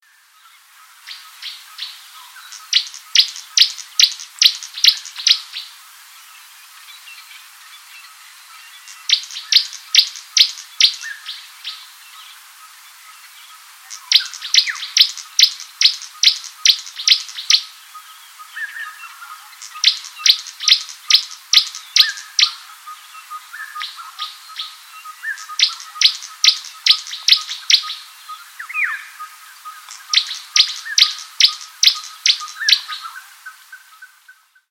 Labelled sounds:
Green-backed Camaroptera (Camaroptera brachyura)
- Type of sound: song
- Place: Sibuya Private Reserve, Port Alfred, Western District, Eastern Cape, South Africa
- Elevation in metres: 40
- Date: 2017-02-02 07:11
- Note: Two birds answering each other